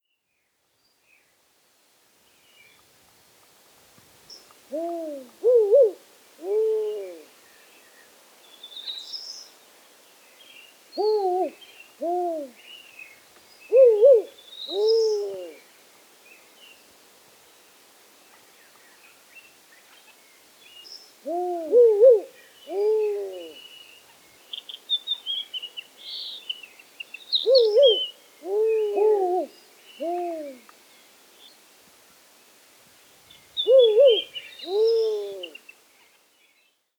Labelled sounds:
Spotted Eagle-Owl (Bubo africanus)
- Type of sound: call
- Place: Klerksdorp, Southern DC, North West, South Africa
- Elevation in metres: 1500
- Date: 2019-04-17 06:00
- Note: Two birds calling from rocky hill